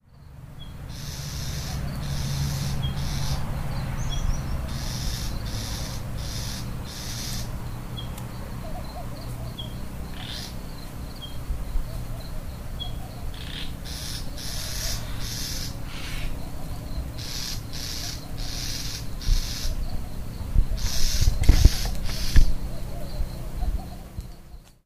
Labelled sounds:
Common Nightingale (Luscinia megarhynchos)
- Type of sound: call
- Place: Hilf - water treatment plant, Oman
- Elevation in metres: 10
- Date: 2014-10-06 09:00
- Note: harsh, scolding call from migrant in dense cover in a small orchard. Strong response to both Common and Thrush Nightingale playback! Same bird as XC199350 and as XC199351